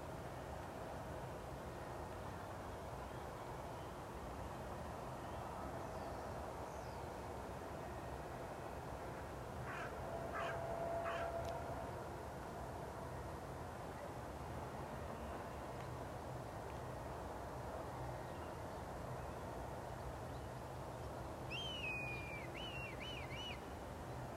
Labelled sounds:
Red Kite (Milvus milvus)